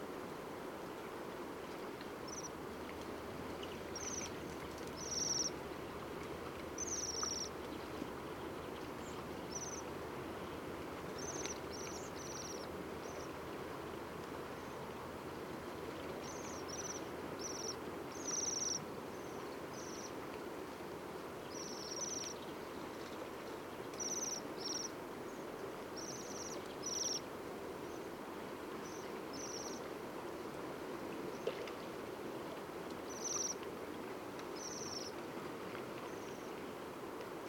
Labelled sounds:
Bohemian Waxwing (Bombycilla garrulus)
- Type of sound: call